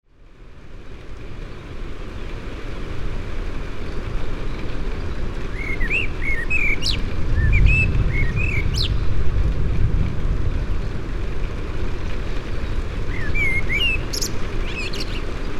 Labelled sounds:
Common Blackbird (Turdus merula)
- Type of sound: song
- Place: Germignaga, Varese, Lombardia, Italy
- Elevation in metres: 220
- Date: 2015-06-14 09:00
- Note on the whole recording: Bird singing from a house just before the arrival of a severe storm